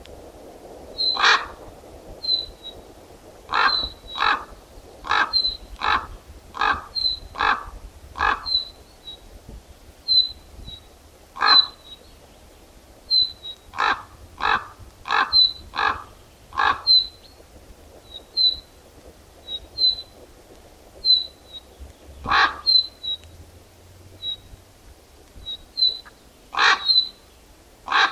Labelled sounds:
Northern Raven (Corvus corax)
- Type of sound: call